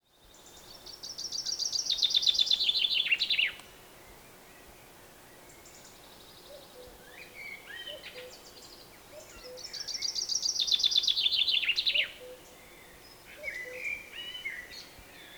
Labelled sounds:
Common Chaffinch (Fringilla coelebs)
- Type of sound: song
- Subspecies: coelebs
- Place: Andon, Alpes-Maritimes, Provence-Alpes-Côte d'Azur, France
- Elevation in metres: 1100
- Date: 2016-05-27 21:00